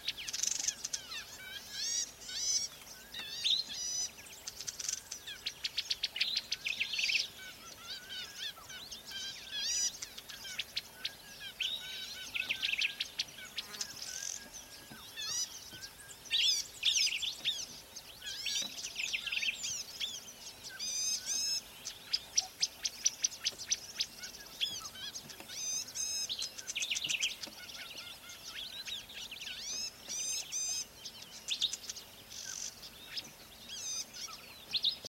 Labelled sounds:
Lazy Cisticola (Cisticola aberrans)
- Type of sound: call